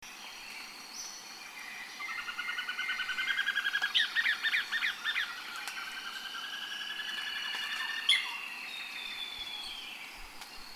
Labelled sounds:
Greyish Mourner (Rhytipterna simplex)
- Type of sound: song
- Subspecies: frederici
- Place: Purus River, Boca do Acre, State of Amazonas, Brazil
- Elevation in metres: 150
- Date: 2017-06-22 07:00
- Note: FCF02190 - Fonoteca Casa da Floresta